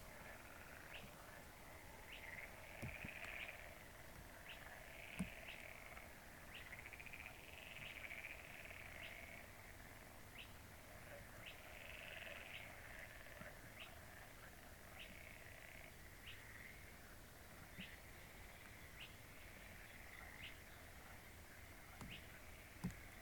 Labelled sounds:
Spotted Crake (Porzana porzana)
- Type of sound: song